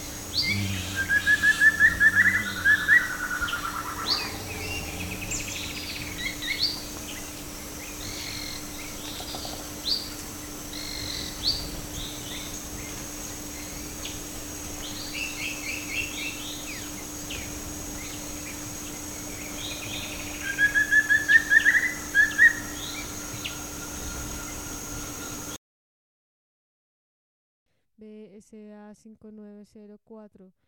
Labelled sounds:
Wing-barred Piprites (Piprites chloris)